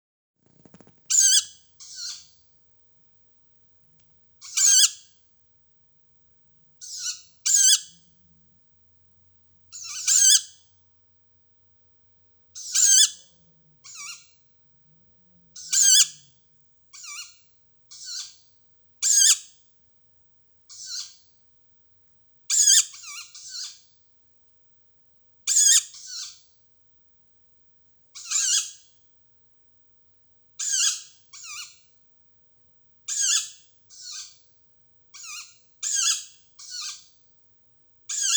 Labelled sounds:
Tawny Owl (Strix aluco)
- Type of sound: alarm call, call
- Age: juvenile
- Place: Great Britain (near Aberbeeg), Blaenau Gwent, Wales, United Kingdom
- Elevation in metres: 320
- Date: 2020-06-22 23:20
- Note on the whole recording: Three tawny owl chicks calling to one another within a woodland